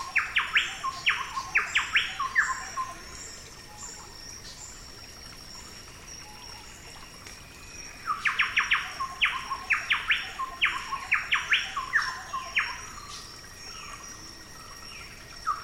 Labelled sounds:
Chowchilla (Orthonyx spaldingii)
- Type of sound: song